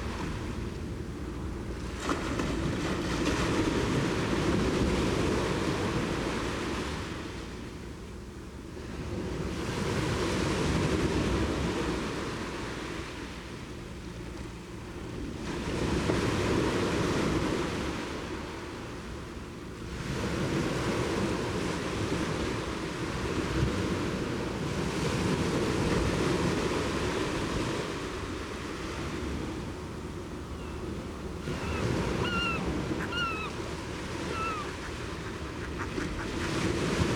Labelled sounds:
Northern Fulmar (Fulmarus glacialis)
- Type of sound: call